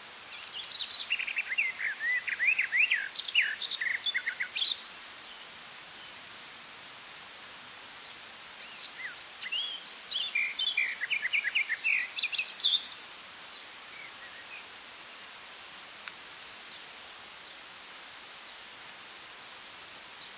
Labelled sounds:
Garden Warbler (Sylvia borin)
- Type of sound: song